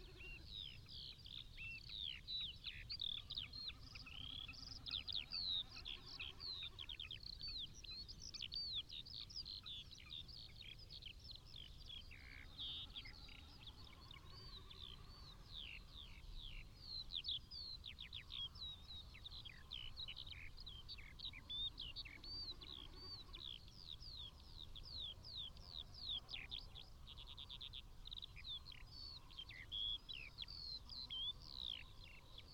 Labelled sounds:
Common Snipe (Gallinago gallinago)